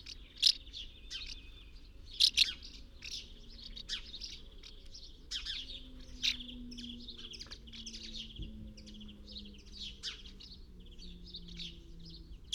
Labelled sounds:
Common House Martin (Delichon urbicum)
- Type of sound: call